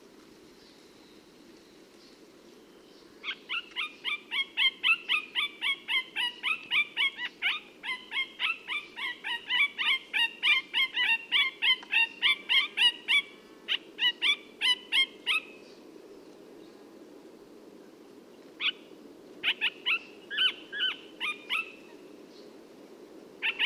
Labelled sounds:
Horned Parakeet (Eunymphicus cornutus)
- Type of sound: call